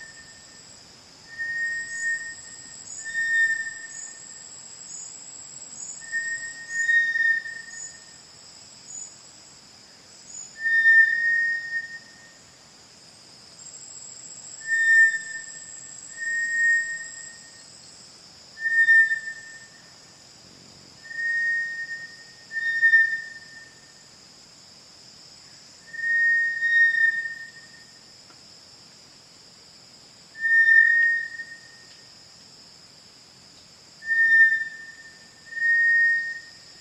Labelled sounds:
Cinereous Tinamou (Crypturellus cinereus)